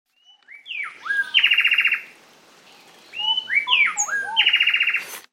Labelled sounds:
Black-throated Wren (Pheugopedius atrogularis)
- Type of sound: song
- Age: adult
- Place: Las Marias, Gracias a Dios Department, Honduras
- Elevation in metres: 150
- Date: 2021-04-21 10:00